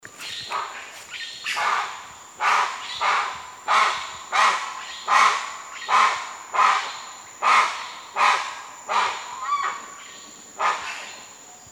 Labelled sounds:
Marail Guan (Penelope marail)
- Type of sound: call
- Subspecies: jacupeba
- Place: Trilha do Buritizal - Serra do Viruá - Parque Nacional do Viruá, Brazil
- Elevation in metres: 90
- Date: 2012-12-09 07:30
- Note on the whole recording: subspecies jacubepa?